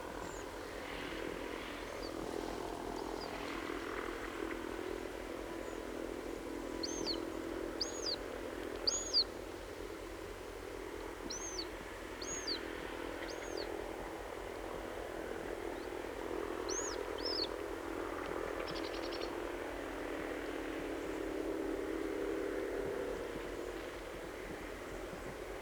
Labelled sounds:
Western Marsh Harrier (Circus aeruginosus)
- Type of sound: flight call
- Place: Armorique Natural Regional Park (near Ouessant), Finistère, Bretagne, France
- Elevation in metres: 30
- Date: 2018-11-02 09:00